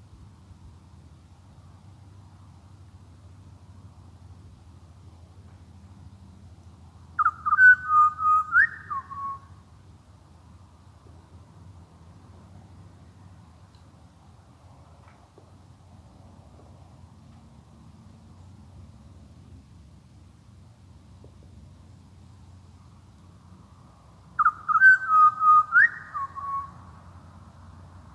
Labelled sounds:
Pied Butcherbird (Cracticus nigrogularis)
- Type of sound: dawn song